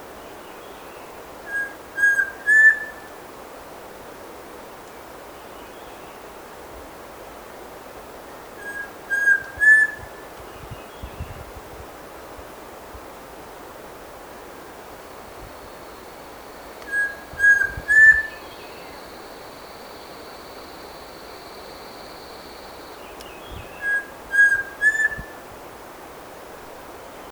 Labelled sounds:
Rusty-tinged Antpitta (Grallaria przewalskii)
- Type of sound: song